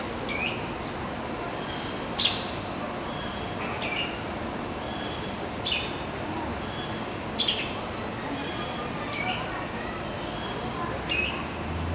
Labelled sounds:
Summer Tanager (Piranga rubra)
- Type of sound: song
- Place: Antiguo Cuscatlán, La Libertad Department, El Salvador
- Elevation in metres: 800
- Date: 2016-10-02 10:30